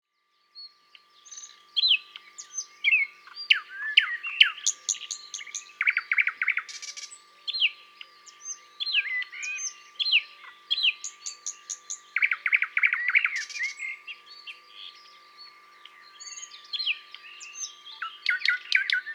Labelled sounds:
Thrush Nightingale (Luscinia luscinia)
- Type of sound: call, song
- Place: Skogsby, Mörbylånga Municipality, Kalmar län, Sweden
- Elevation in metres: 40
- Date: 2022-05-22 17:35